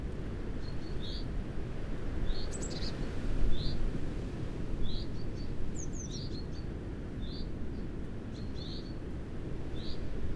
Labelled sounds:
Common Chaffinch (Fringilla coelebs)
- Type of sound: call
- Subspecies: coelebs
- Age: adult
- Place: Ryedale District (near Helperthorpe), North Yorkshire, England, United Kingdom
- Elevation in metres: 130
- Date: 2022-04-07 07:12